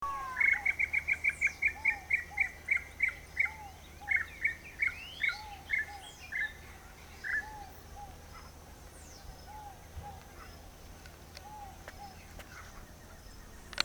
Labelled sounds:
Lesser Ground Cuckoo (Morococcyx erythropygus)
- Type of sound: song
- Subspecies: erythropygus
- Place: Laguna Villa Royal, Caserío La Paz, Honduras
- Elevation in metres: 1000
- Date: 2016-08-13 08:00